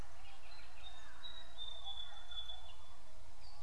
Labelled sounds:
Northern Fantail (Rhipidura rufiventris)
- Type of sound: song
- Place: NOU05, Kakadu, West Arnhem Shire, Northern Territory, Australia
- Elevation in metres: 20
- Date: 2018-05-17 6:50
- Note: single song